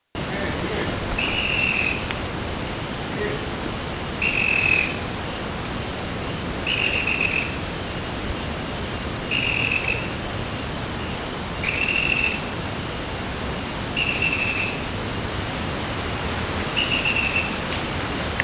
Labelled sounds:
Scale-crested Pygmy Tyrant (Lophotriccus pileatus)
- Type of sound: song
- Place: Montaña de Sorte, Yaracuy, Venezuela
- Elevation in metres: 1000
- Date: 2019-02-10 11:59
- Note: Bosque nublado, época sequía